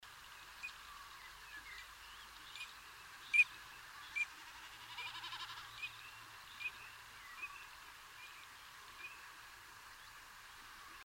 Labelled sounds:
Eurasian Teal (Anas crecca)
- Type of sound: flight call, song
- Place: Garmisch-Partenkirchen (near Murnau), Oberbayern, Bayern, Germany
- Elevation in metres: 600
- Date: 2017-05-29 21:30
- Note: It seems like a bird is passing by and it was trapped in a recording. Editing: High-pass filter, cutoff frequency 1kHz, some amplification. Equipment: Olympus WS-822 digital recorder with Wildtronics Mono amplified parabolic microphone